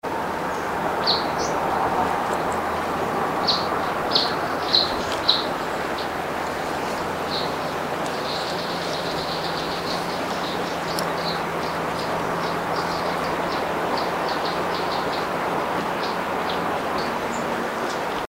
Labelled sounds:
White-tailed Nuthatch (Sitta himalayensis)
- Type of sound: call
- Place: Tashigang, Trashigang, Bhutan
- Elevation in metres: 800
- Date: 2012-11-19 10:30